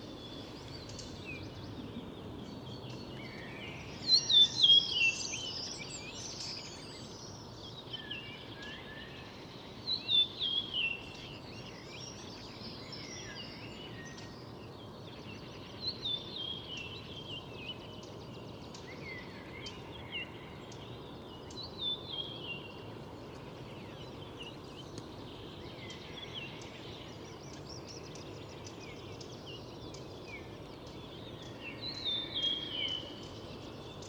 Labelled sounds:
Redwing (Turdus iliacus)
- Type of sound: song
- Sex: male
- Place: Nittedal Municipality, Akershus, Norway
- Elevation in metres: 160
- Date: 2022-05-14 08:45
- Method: in the hand